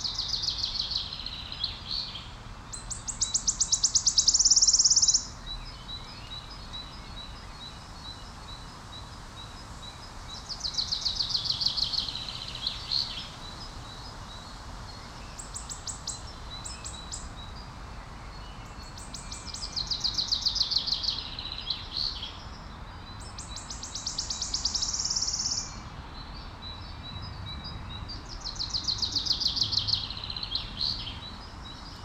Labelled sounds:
Wood Warbler (Phylloscopus sibilatrix)